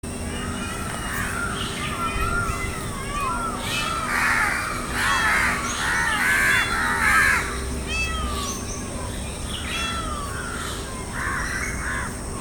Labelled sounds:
Indian Peafowl (Pavo cristatus)
- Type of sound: call
- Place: Bardez (near Calangute), North Goa, Goa, India
- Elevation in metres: 10
- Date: 2014-11-16 08:30